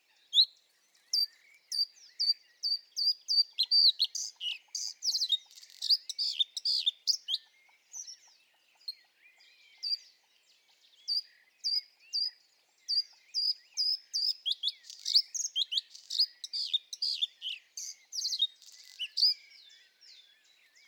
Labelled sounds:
Bluethroat (Luscinia svecica)
- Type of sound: song
- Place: Condé-sur-l'Escaut, Nord, Nord-Pas-de-Calais Picardie, France
- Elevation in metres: 10
- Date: 2016-03-31 07:00